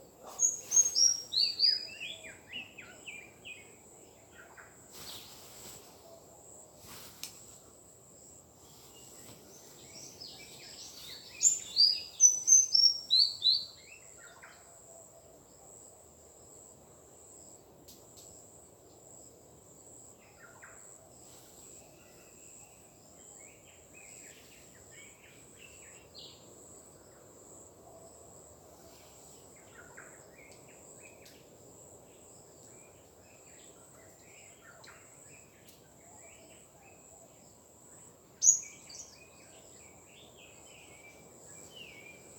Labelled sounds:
Arafura Fantail (Rhipidura dryas)
- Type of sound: song
- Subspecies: dryas
- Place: Moth Block (Casuarina Coastal Reserve Land Care Group) (near Tiwi), Darwin Municipality, Northern Territory, Australia
- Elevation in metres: 10
- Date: 2022-09-13 07:07